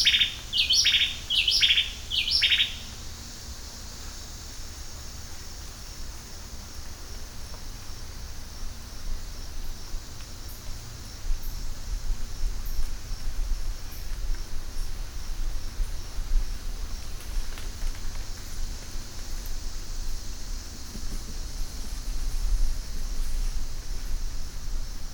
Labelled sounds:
Bay Wren (Cantorchilus nigricapillus)
- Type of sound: song